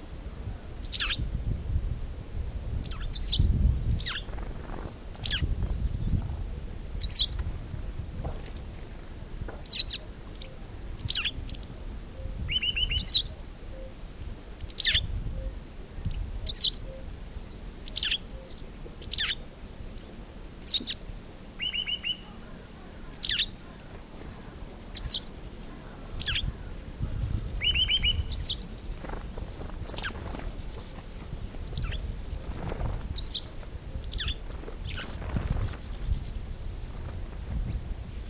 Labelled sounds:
White Wagtail (Motacilla alba)
- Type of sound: call